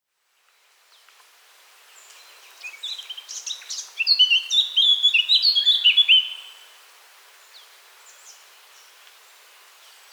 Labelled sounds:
Eurasian Blackcap (Sylvia atricapilla)
- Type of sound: song
- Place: Naturpark Stromberg-Heuchelberg, Baden-Württemberg, Germany
- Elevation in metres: 380
- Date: 2014-06-23
- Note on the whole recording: Same bird as XC184362. Starts singing again after he paused during a minute long strong gust of wind. Morning in deciduous forest